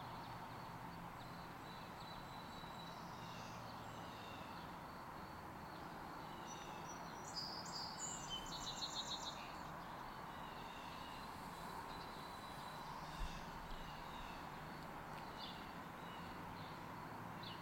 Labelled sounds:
Song Sparrow (Melospiza melodia)
- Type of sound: song